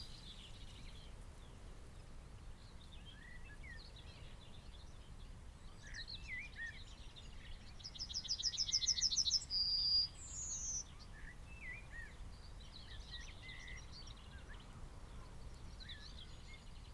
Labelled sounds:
Common Whitethroat (Curruca communis)
- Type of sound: song